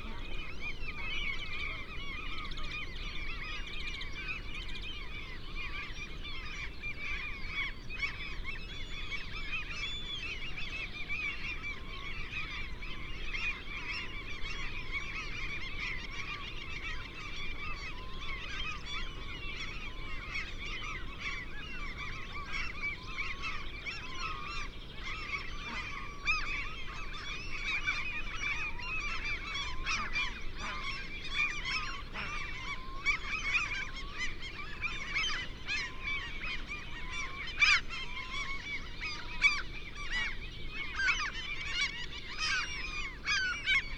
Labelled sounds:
Greylag Goose (Anser anser)
- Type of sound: call